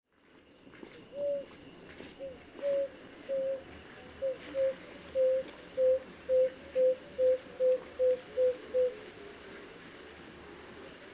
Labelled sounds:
Blue-spotted Wood Dove (Turtur afer)
- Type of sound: song
- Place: Kakum NP, Ghana
- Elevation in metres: 140
- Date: 2017-11-05 09:59